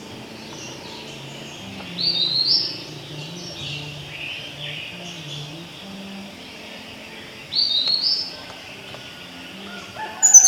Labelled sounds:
Grey-headed Canary-flycatcher (Culicicapa ceylonensis)
- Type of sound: song